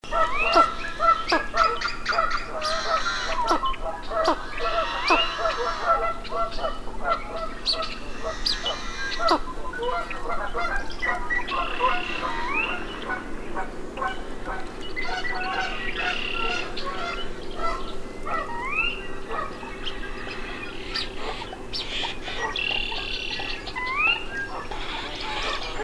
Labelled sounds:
Blåvingeand (Anas discors)
- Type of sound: call
- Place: 3 km south of Fishing Lake, SK, Canada
- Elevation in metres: 3
- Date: 2013-05-21 07:18